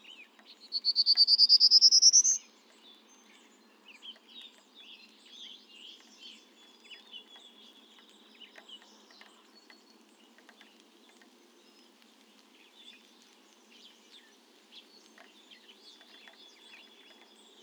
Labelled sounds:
Prairie Warbler (Setophaga discolor)
- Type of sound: song